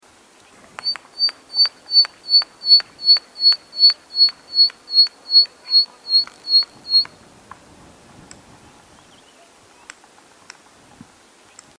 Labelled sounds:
Desert Cisticola (Cisticola aridulus)
- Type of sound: song
- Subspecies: lavendulae
- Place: Mega-Soda area, Oromia, Ethiopia
- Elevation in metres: 1500
- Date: 2015-12-20